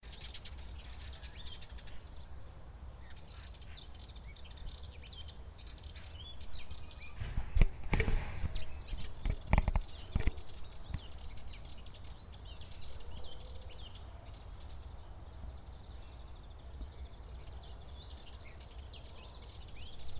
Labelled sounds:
Sardinian Warbler (Curruca melanocephala)
- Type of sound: song
- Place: Baix Camp (near Cambrils), Tarragona, Catalunya, Spain
- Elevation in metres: 0
- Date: 2020-05-29 09:30